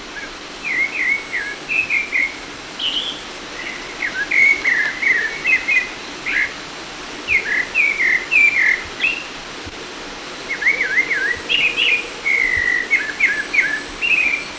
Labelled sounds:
Pale-breasted Thrush (Turdus leucomelas)
- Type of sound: song
- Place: Noel Kempff Mercado National Park, Huanchaca Dos, Bolivia
- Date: 2002-11-12 05:06
- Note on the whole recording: Perch height 15 m. Distance to mike: 20 m. series of songs given by male at dawn. Habitat: Evergreen lowland forest, Gallery forest. Ref: NKM07B22